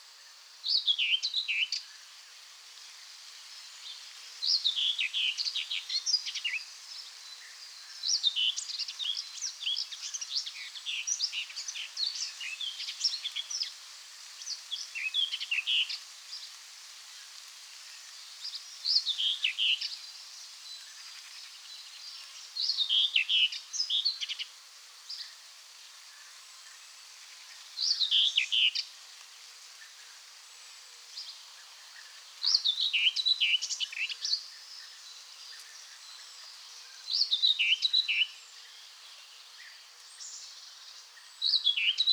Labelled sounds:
Common Whitethroat (Curruca communis)
- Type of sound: song
- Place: Arrondissement du Blanc (near Prissac), Indre, Centre-Val de Loire, Prissac, l'Âge, France
- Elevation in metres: 110
- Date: 2021-06-13 10:01